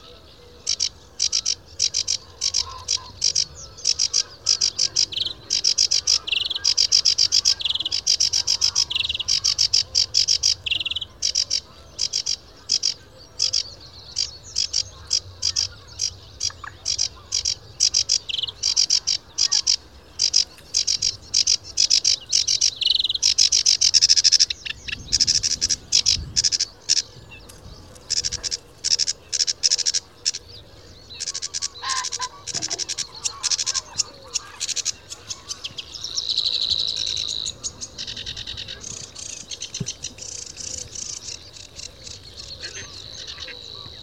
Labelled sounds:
Sedge Warbler (Acrocephalus schoenobaenus)
- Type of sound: song